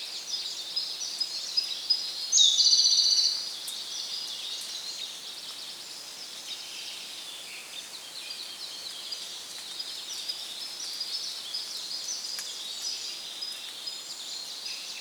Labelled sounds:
Common Chiffchaff (Phylloscopus collybita)
- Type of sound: song